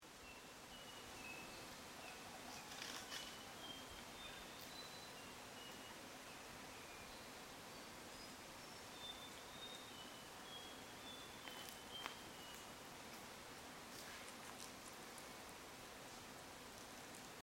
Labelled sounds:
Northern Nightingale-Wren (Microcerculus philomela)
- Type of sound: song
- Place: Parque Nacional Sierra de Agalta, sector Talgua-La Florida, Honduras
- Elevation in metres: 900
- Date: 2014-02-12 15:00